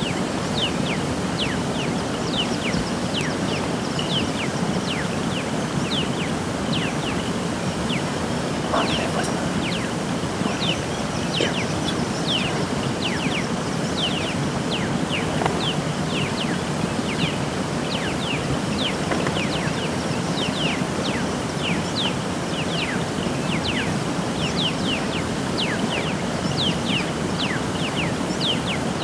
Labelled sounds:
Black-chested Mountain Tanager (Cnemathraupis eximia)
- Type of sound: dawn song